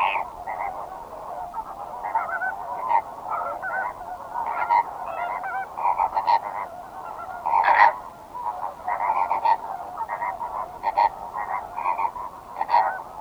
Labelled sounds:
Greater Flamingo (Phoenicopterus roseus)
- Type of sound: call